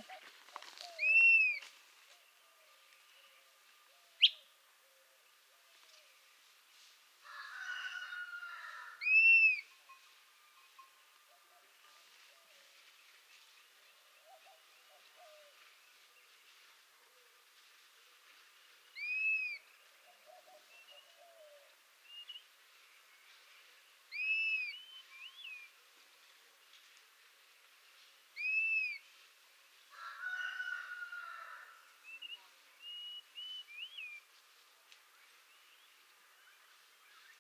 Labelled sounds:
Dusky-capped Flycatcher (Myiarchus tuberculifer)
- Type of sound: call